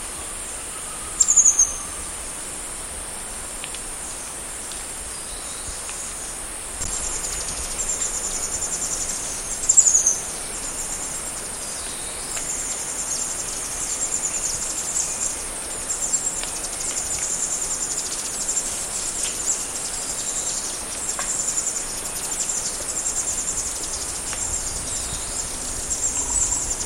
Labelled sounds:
Pygmy Bushtit (Aegithalos exilis)